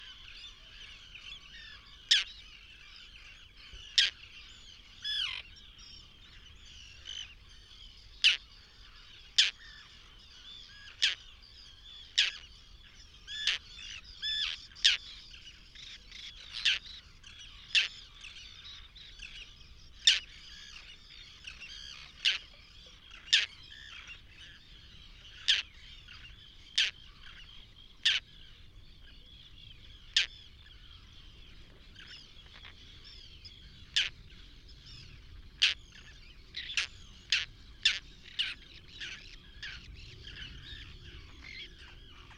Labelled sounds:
Roseate Tern (Sterna dougallii)
- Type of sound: flight call
- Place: Carne, Wexford, County Wexford, Ireland
- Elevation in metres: 0
- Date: 2022-07-27 07:00